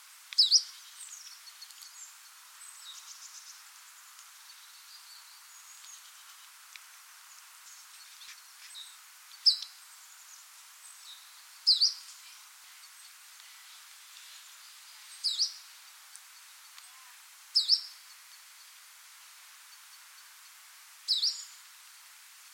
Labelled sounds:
Hume's Leaf Warbler (Phylloscopus humei)
- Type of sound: call